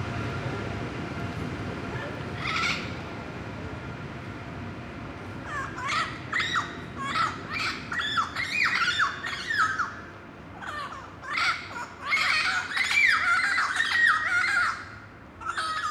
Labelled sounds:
Yellow-headed Amazon (Amazona oratrix)
- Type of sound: call